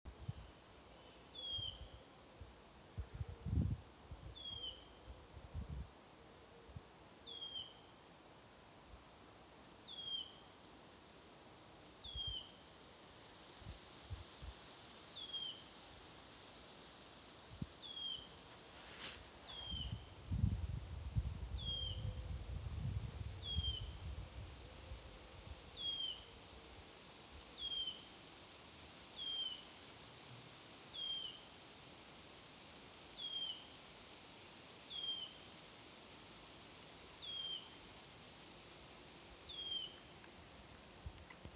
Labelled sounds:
Wood Warbler (Phylloscopus sibilatrix)
- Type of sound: call
- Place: Karlstad, Karlstad, Värmlands län, Sweden
- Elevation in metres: 50
- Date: 2019-07-08 09:00